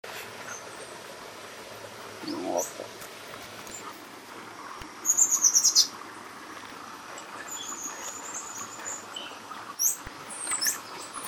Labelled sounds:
Rufous-breasted Hermit (Glaucis hirsutus)
- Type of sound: song
- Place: RPPN Pedra D'Anta, Lagoa dos Gatos-PE, Pernambuco, Brazil
- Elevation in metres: 600
- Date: 2018-08-04 9:07